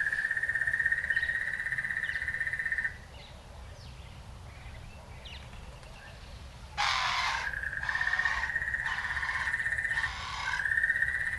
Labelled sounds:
Ring-necked Dove (Streptopelia capicola)
- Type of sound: call